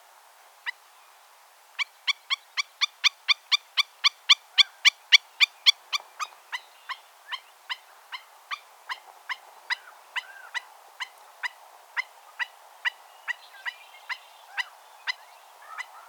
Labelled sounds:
Black-necked Stilt (Himantopus mexicanus)
- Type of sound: alarm call, call
- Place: Double O Road, Harney County, Oregon, United States
- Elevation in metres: 1300
- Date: 2016-05-14 15:00
- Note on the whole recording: 2 birds feeding in grassy wetland surrounded by scrubby arid habitat, only this one was calling . When I moved the bird would become agitated and then settle back into a more routine call after a few moments. A high pass filter was used to remove wind noise